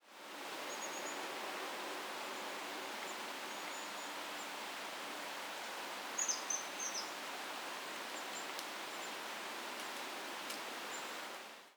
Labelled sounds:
European Crested Tit (Lophophanes cristatus)
- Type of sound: call
- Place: Gemeinde Schlins (near Schlins), Feldkirch, Vorarlberg, Austria
- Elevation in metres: 550
- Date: 2021-12-14 12:30